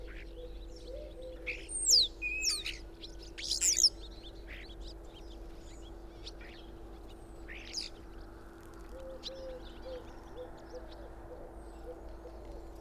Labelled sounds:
Common Starling (Sturnus vulgaris)
- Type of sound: call
- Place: Ryedale District (near Helperthorpe), North Yorkshire, England, United Kingdom
- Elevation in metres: 80
- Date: 2016-08-30 06:25